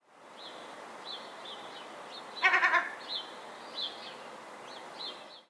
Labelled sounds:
Yellow-legged Gull (Larus michahellis)
- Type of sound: call, flight call
- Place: Montpellier, Hérault, Languedoc-Roussillon, France
- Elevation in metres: 50
- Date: 2020-04-12 06:30
- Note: Noise Reduction